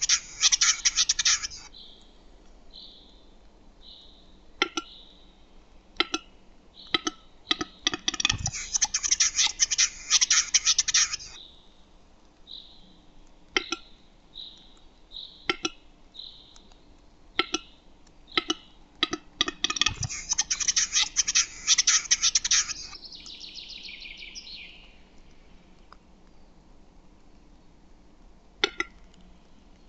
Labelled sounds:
Western Capercaillie (Tetrao urogallus)